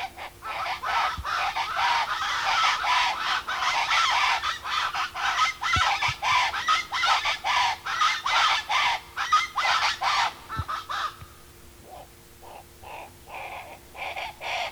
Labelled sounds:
Rufous-headed Chachalaca (Ortalis erythroptera)
- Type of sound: song